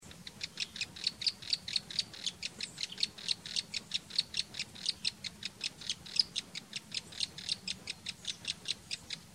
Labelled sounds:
Tawny-crowned Pygmy Tyrant (Euscarthmus meloryphus)
- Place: Sumaypamba, Saraguro, Loja, Ecuador
- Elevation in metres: 1800
- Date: 2020-10-26 15:30